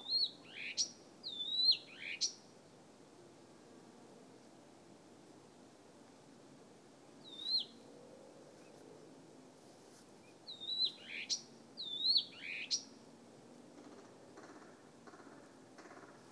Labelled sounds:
Blyth's Reed Warbler (Acrocephalus dumetorum)
- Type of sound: song